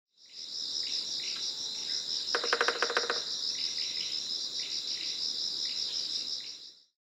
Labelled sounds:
Okinawa Woodpecker (Dendrocopos noguchii)
- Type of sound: drum
- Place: Yambaru area, Okinawa, Japan
- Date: 2015-05-29 6:30